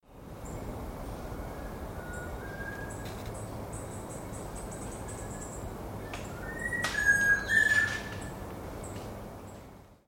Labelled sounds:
Chestnut-crowned Antpitta (Grallaria ruficapilla)
- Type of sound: song
- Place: La Mucuy, Sierra Nevada NP, Merida, Venezuela
- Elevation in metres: 1700
- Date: 2008-05-13 00:00